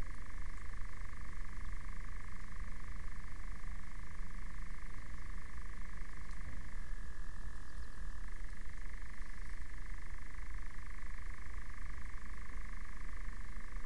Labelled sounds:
European Nightjar (Caprimulgus europaeus)
- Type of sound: song